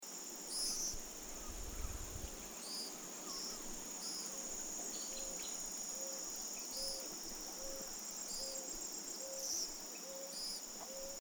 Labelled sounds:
Neotropical Palm Swift (Tachornis squamata)
- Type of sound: flight call
- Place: Água Clara, Mato Grosso do Sul, Brazil
- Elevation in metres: 320
- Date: 2013-02-03 07:00
- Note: FNJV 30069 - Casa da Floresta